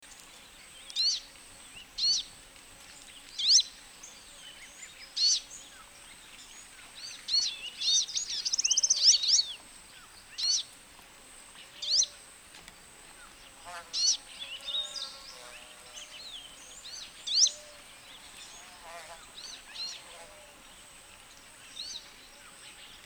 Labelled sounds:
Pygmy Sunbird (Hedydipna platura)
- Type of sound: call
- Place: Gambela, Dembidolo Road, Ethiopia
- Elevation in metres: 550
- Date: 2014-12-15 09:40
- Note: natural vocalization; calls from a single female bird moving through high in brushy dry forest